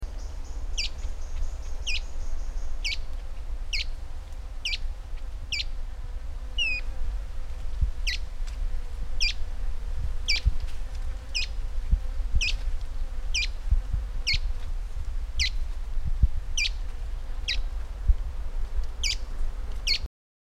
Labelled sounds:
Sooty-fronted Spinetail (Synallaxis frontalis)
- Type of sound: call
- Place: Belo Oriente, Belo Oriente, Minas Gerais, Brazil
- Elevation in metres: 260
- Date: 2015-07-18 10:00